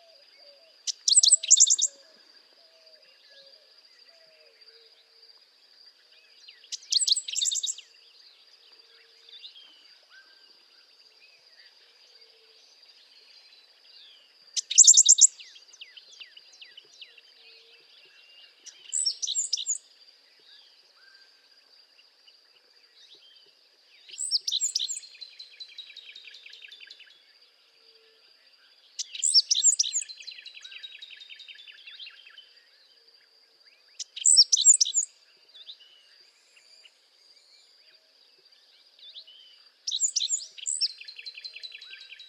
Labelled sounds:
Five-striped Sparrow (Amphispizopsis quinquestriata)
- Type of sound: song